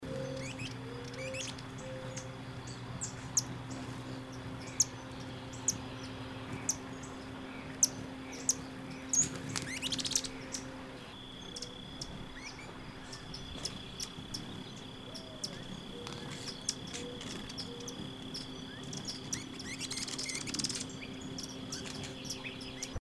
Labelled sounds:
Rivoli's Hummingbird (Eugenes fulgens)
- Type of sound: call, interaction calls
- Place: Portal, Arizona, United States
- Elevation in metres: 1400
- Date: 2010-06-13 19:37